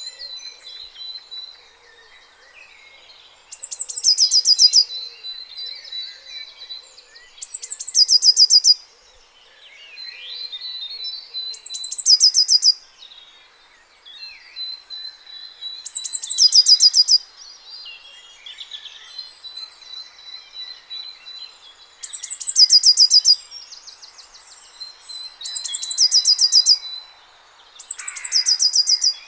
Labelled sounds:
Eurasian Blue Tit (Cyanistes caeruleus)
- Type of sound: song